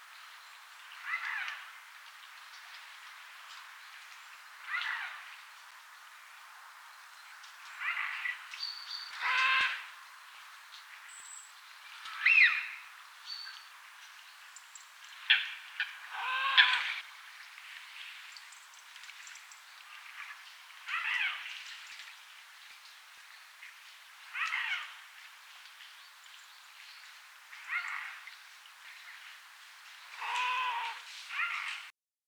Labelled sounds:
Mute Swan (Cygnus olor)
- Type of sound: aberrant, call
- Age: adult
- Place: Lech hinter Pitzling, Landsberg am Lech, Oberbayern, Bayern, Germany
- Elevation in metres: 600
- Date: 2020-10-25 09:12
- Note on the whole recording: in this area about 100 Swans have gathered in bigger and smaller groups. From time two time different Swans call in this uncomon hoarse way which I first heard some days ago, same place